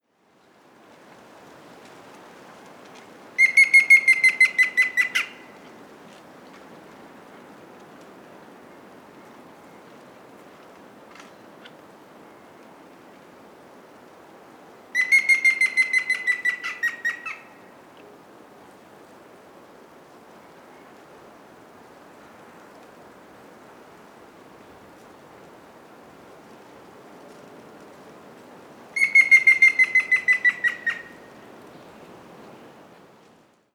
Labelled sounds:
Grey-headed Woodpecker (Picus canus)
- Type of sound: song
- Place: ROD Browarnik (near Tychy), Tychy, śląskie, Poland
- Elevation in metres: 260
- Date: 2021-02-26 15:50
- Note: Mixed forest, windy, ME 66, ZOOM H5